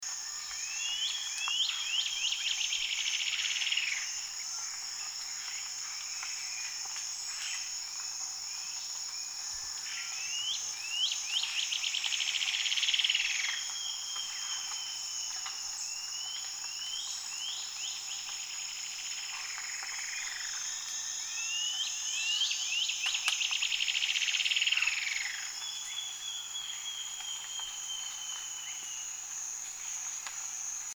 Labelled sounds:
Bluish-slate Antshrike (Thamnomanes schistogynus)
- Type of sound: song
- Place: Parque estadual Chandless, State of Acre, Brazil
- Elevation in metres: 180
- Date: 2019-05-05 09:30